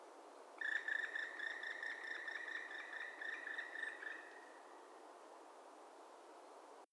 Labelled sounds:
Black Woodpecker (Dryocopus martius)
- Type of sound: flight call
- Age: adult
- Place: Gmina Rydzyna (near Kłoda), leszczyński, Wielkopolskie, Poland
- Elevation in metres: 90
- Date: 2021-02-25 15:49
- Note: Edge of coniferous forest adjacent to meadow complex in small river valley. Recorder Zoom H1N. The same bird as on XC 625167